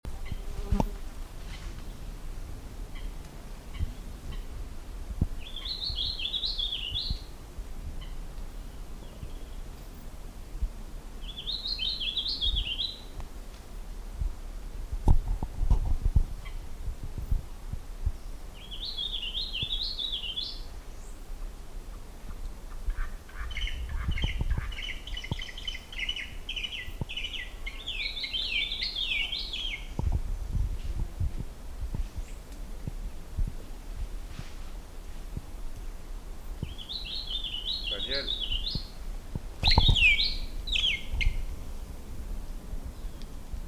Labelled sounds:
Brown-capped Vireo (Vireo leucophrys)
- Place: PNN Alto Guanentá, Reserva Cachalú, Colombia
- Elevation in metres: 1980
- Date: 2001-06-22